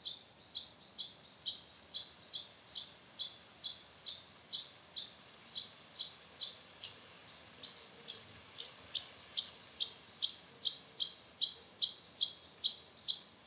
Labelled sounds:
European Pied Flycatcher (Ficedula hypoleuca)
- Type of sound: alarm call